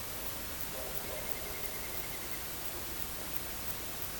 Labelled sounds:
Little Grebe (Tachybaptus ruficollis)
- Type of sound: nocturnal flight call
- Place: Rebigue, Haute-Garonne, Occitanie, France
- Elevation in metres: 280
- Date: 2021-03-27 20:30